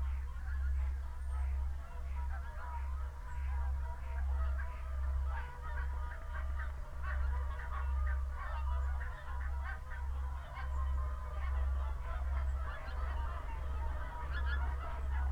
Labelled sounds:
Barnacle Goose (Branta leucopsis)